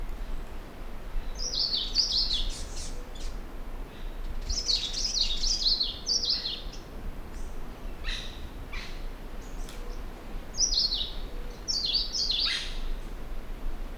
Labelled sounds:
Lesser Greenlet (Pachysylvia decurtata)
- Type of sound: song
- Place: Cayo; 0.3km E of Chiquibul Road, Belize
- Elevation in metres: 340
- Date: 2016-05-11 16:00
- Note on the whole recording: Unseen bird in canopy of interior montane forest. *Identity discussed in the forum. Field Number: BZ2016 JRS 058